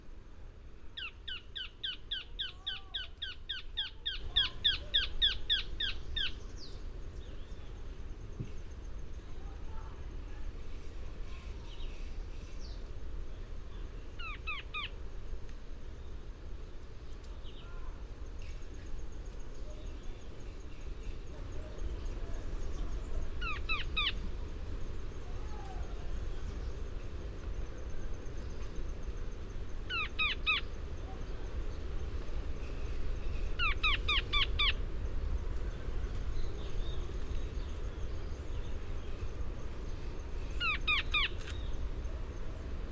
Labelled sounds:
Serra Antwren (Formicivora serrana)
- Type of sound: song
- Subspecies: littoralis
- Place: Arraial do Cabo, Rio de Janeiro, Brazil
- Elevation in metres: 10
- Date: 2018-06-30 14:30